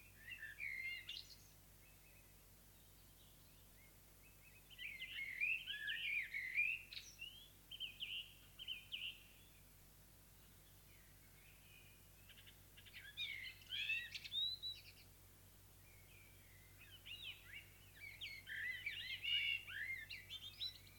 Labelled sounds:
Common Blackbird (Turdus merula)
- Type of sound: dawn song